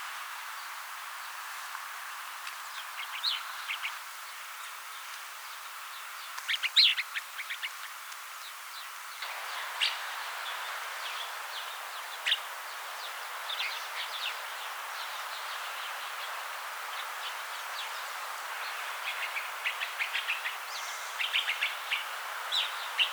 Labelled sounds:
Grey-crowned Rosy Finch (Leucosticte tephrocotis)
- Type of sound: call